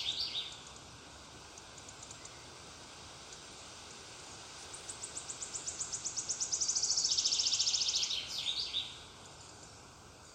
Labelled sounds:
Wood Warbler (Phylloscopus sibilatrix)
- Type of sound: song